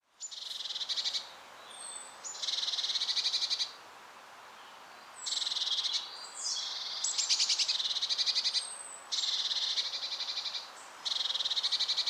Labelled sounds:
Eurasian Blue Tit (Cyanistes caeruleus)
- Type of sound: call
- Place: Peyrolles-en-Provence, Bouches-du-Rhône, Provence-Alpes-Côte d'Azur, France
- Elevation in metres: 200
- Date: 2017-05-03 18:00